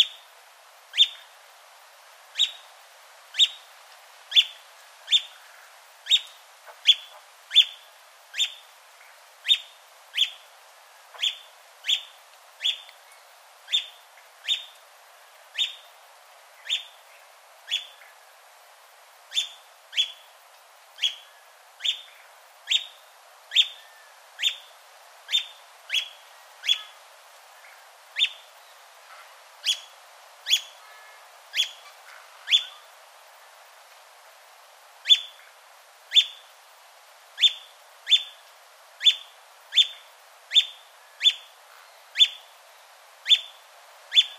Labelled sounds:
Olivaceous Woodcreeper (Sittasomus griseicapillus)
- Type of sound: call